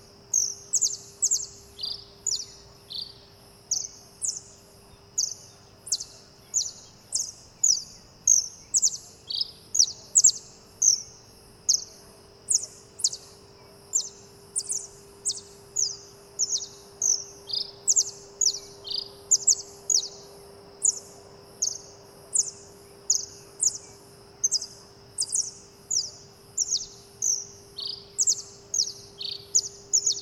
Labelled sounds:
Saffron Finch (Sicalis flaveola)
- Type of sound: song